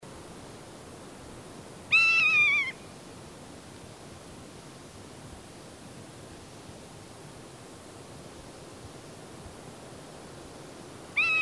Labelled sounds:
Rough-legged Buzzard (Buteo lagopus)
- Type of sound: calls by pair near nest
- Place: Padjelanta, Sweden
- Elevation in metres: 900
- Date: 1982-07-14
- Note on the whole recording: Ref. tape B 111-125